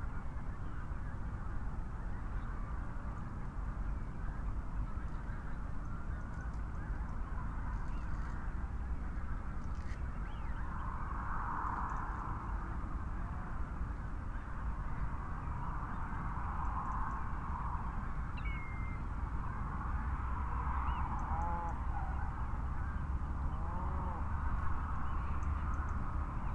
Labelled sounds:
Pink-footed Goose (Anser brachyrhynchus)